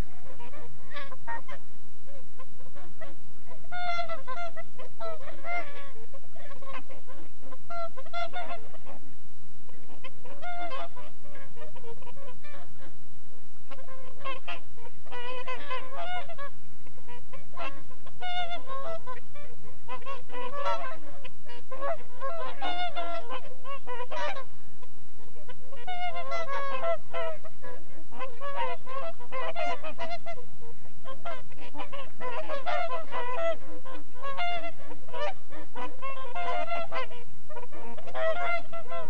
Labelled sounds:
Whooper Swan (Cygnus cygnus)
- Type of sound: nocturnal flight call